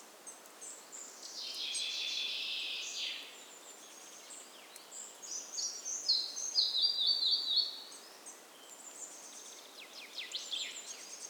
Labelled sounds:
Red-breasted Flycatcher (Ficedula parva)
- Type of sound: song